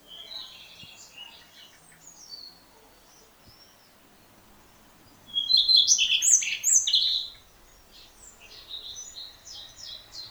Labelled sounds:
Common Redstart (Phoenicurus phoenicurus)
- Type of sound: song